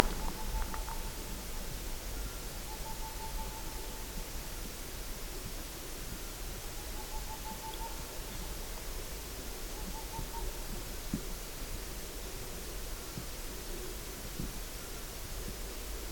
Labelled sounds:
Boreal Owl (Aegolius funereus)
- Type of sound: song
- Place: Nyköping Municipality, Södermanlands län, Sweden
- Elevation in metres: 90
- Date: 2021-01-01 07:30